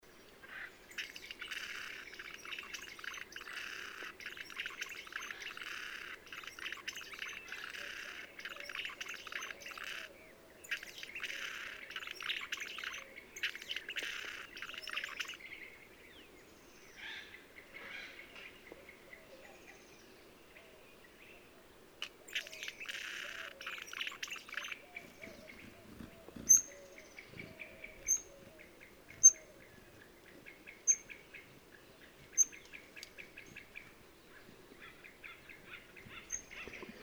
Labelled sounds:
Blue-throated Mountaingem (Lampornis clemenciae)
- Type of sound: song
- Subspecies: bessophilus
- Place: Portal, Arizona, United States
- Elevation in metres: 1400
- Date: 2016-05-08 05:27
- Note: male 1.5m up on the edge of manzanita clump giving 'radio static' song from its perch; this is the clump where it gives seep song and "hold courts" with other males coming to the clump and many chasing interactions before sunrise